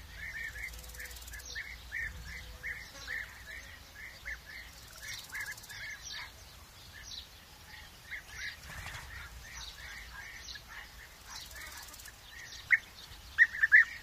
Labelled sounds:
European Bee-eater (Merops apiaster)